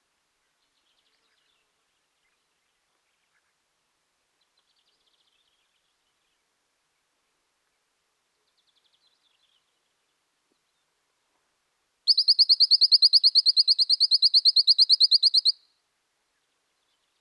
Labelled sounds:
Pleske's Ground Jay (Podoces pleskei)